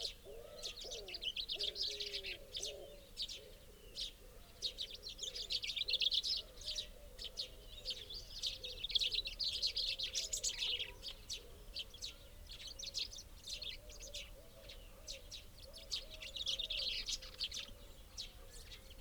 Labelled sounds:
Eurasian Tree Sparrow (Passer montanus)
- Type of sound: call